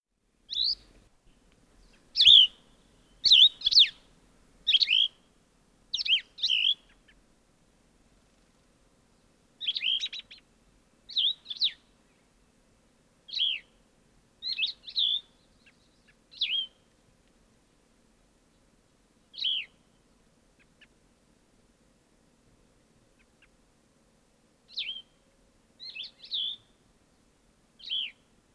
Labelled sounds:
Cassin's Vireo (Vireo cassinii)
- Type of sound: song
- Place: Chasm Park, Clinton, British Columbia, Canada
- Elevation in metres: 900
- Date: 1992-07-01 08:00